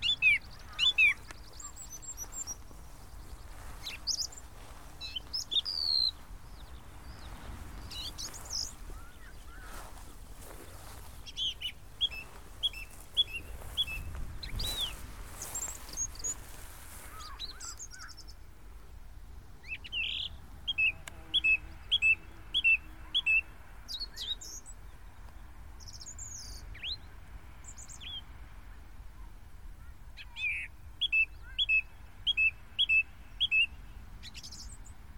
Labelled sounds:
Song Thrush (Turdus philomelos)
- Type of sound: song